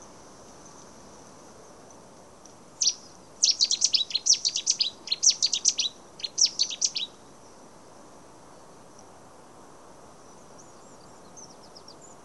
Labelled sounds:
Cetti's Warbler (Cettia cetti)
- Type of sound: song
- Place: Cahore Marsh, Ireland
- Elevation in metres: 0
- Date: 2022-04-22 19:00